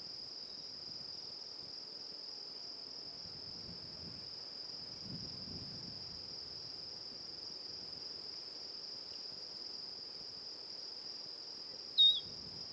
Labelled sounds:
Tropeiro Seedeater (Sporophila beltoni)